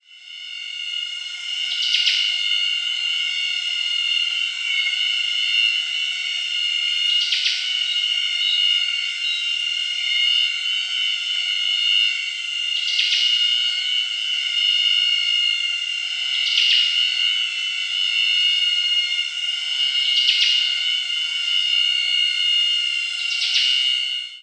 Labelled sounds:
Maroon-breasted Philentoma (Philentoma velata)
- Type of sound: call
- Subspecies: caesia
- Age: adult
- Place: Mersing (near Endau), Johor, Malaysia
- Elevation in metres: 10
- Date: 2018-05-06 08:30